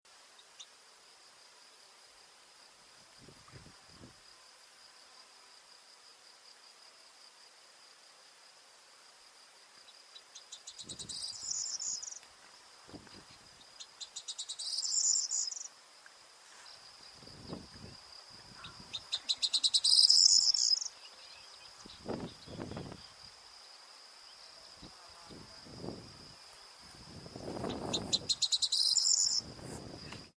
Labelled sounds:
Corn Bunting (Emberiza calandra)
- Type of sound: song
- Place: Planalto da Mourela, Montalegre, Vila Real, Portugal
- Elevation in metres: 1300
- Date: 2019-06-16 17:51